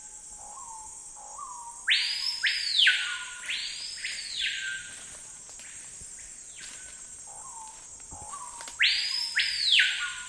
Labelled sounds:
Screaming Piha (Lipaugus vociferans)
- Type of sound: song